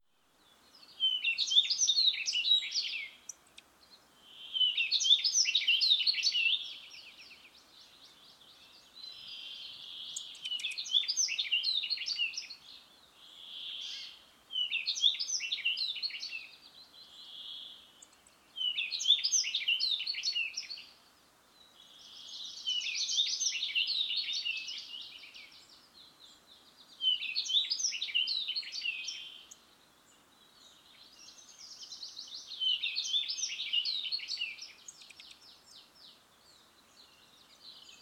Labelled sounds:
Rustic Bunting (Emberiza rustica)
- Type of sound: call, song
- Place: Väster-Stormyran, Lycksele, Västerbottens, Sweden
- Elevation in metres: 460
- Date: 2020-05-26 06:00